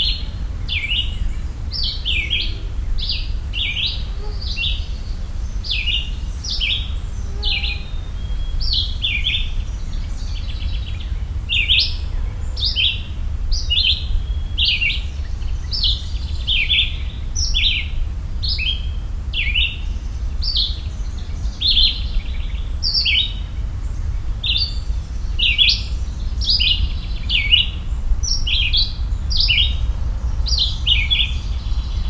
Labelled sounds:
Red-eyed Vireo (Vireo olivaceus)
- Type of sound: song